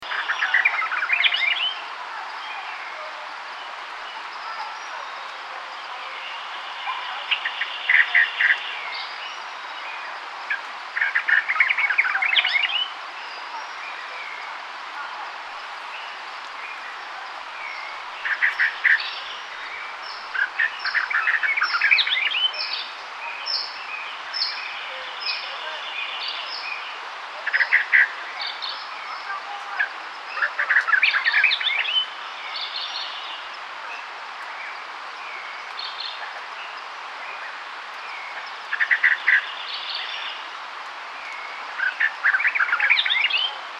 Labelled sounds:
Little Greenbul (Eurillas virens)
- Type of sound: song
- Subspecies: zombensis
- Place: Zomba Plateau, Southern Region, Malawi
- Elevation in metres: 1500
- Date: 2015-12-08 07:20